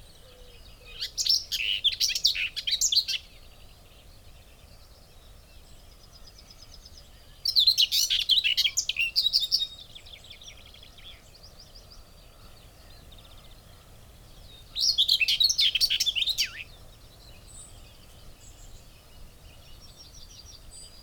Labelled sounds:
Common Whitethroat (Curruca communis)
- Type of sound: song